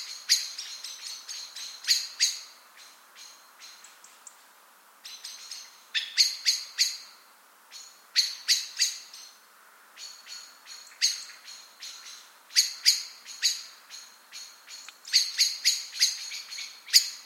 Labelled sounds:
Common Blackbird (Turdus merula)
- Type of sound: call